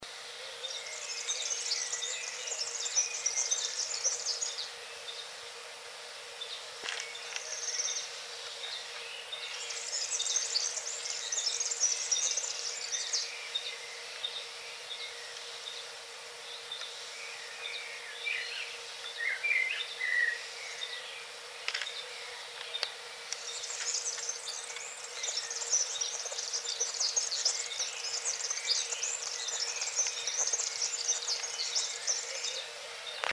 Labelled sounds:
European Serin (Serinus serinus)
- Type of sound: call, song
- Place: Lauffen am Neckar, Germany
- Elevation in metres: 180